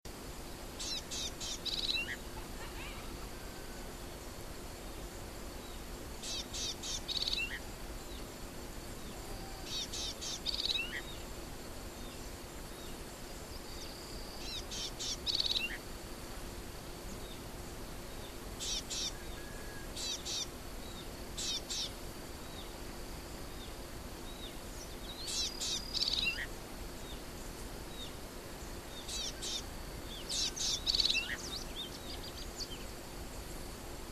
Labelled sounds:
Rattling Cisticola (Cisticola chiniana)
- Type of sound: song
- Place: Caia, Sofala, Mozambique
- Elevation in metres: 30
- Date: 2012-04-25
- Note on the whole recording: In villages and cultivated area